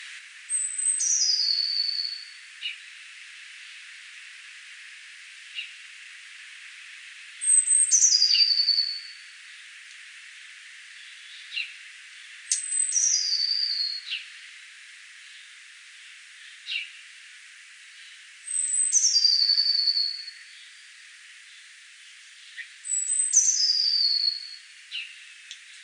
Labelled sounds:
Eurasian Blue Tit (Cyanistes caeruleus)
- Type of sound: song
- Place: Augsburg, Vogelmauer 13, Germany
- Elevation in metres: 480
- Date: 2016-01-25 10:00